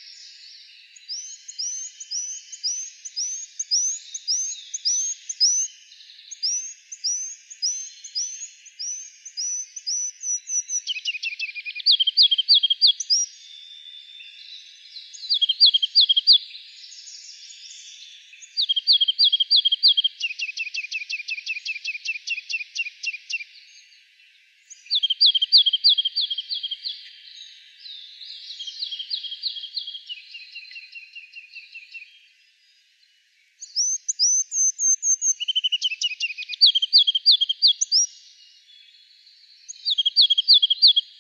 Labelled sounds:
Ruby-crowned Kinglet (Corthylio calendula)
- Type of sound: song